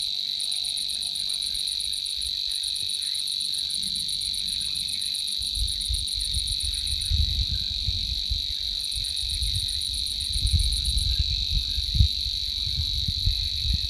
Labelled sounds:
Savi's Warbler (Locustella luscinioides)
- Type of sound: song